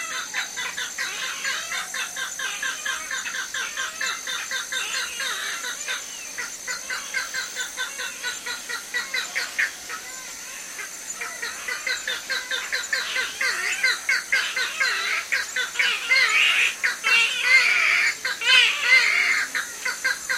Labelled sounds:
Isabelline Bush-hen (Amaurornis isabellina)
- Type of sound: call